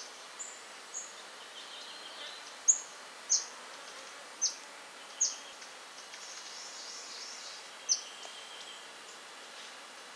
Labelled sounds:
Yellow-bellied Fantail (Chelidorhynx hypoxanthus)